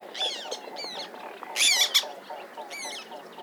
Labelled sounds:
Black Tern (Chlidonias niger)
- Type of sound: flight call
- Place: Landkreis Vorpommern-Greifswald (near Murchin), Mecklenburg-Vorpommern, Germany
- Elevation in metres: 0
- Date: 2022-06-07 06:00